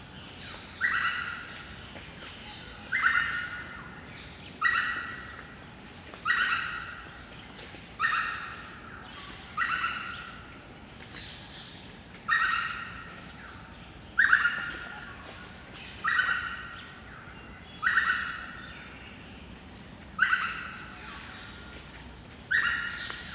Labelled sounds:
Great Slaty Woodpecker (Mulleripicus pulverulentus)
- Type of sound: call